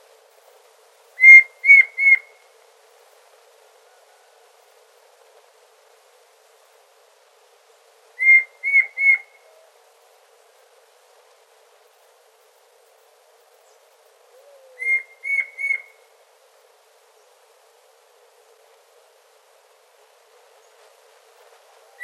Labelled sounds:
White-bellied Antpitta (Grallaria hypoleuca)